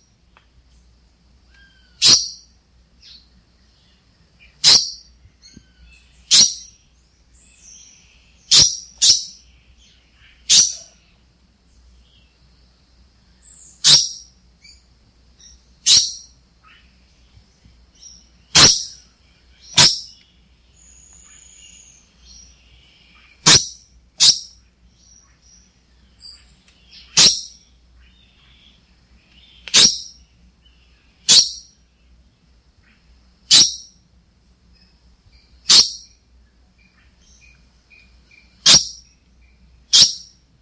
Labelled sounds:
Black-cheeked Gnateater (Conopophaga melanops)
- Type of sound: call